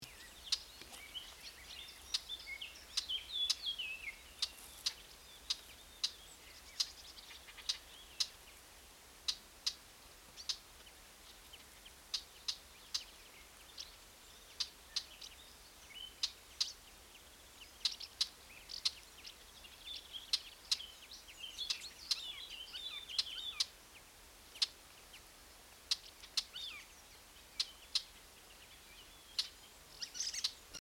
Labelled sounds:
Red-backed Shrike (Lanius collurio)
- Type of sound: alarm call
- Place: Kihelkonna, Kihelkonna Parish, Saaremaa, Estonia
- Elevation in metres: 10
- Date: 2014-06-29 10:00